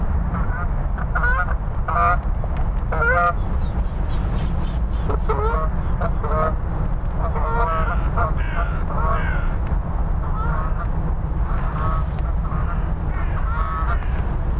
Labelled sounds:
Canada Goose (Branta canadensis)
- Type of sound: flight call
- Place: Chaudfontaine, Liège, Wallonie, Belgium
- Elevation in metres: 100
- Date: 2022-09-19 09:00
- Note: • wingbeats